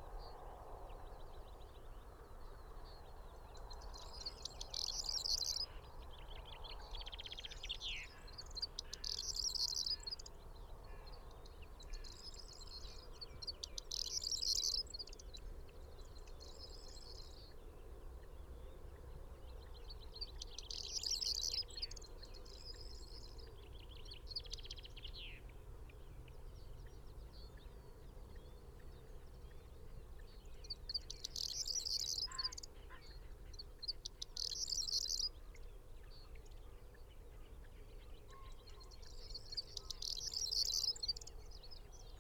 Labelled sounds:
Corn Bunting (Emberiza calandra)
- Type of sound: song